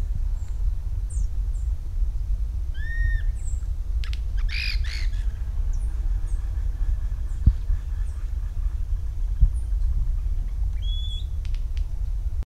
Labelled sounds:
Dusky-capped Flycatcher (Myiarchus tuberculifer)